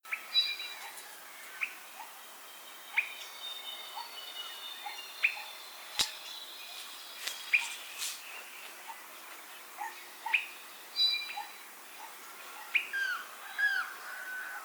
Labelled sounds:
Brown-backed Solitaire (Myadestes occidentalis)
- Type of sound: call, song
- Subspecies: occidentalis
- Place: El Astillero, Reserva Comunal, San Bartolomé Milpas Altas, Sacatepequez, Guatemala
- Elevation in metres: 2300
- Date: 2013-04-19 08:30